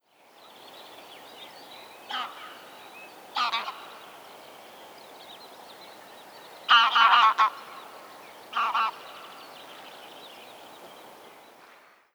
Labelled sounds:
Greylag Goose (Anser anser)
- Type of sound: call
- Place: Esiküla, Hiiu County, Estonia
- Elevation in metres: 0
- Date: 2022-05-15 08:30